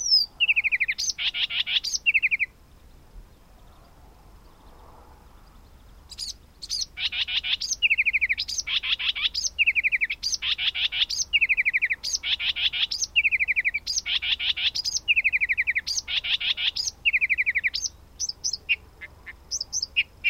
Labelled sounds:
Blyth's Reed Warbler (Acrocephalus dumetorum)
- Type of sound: song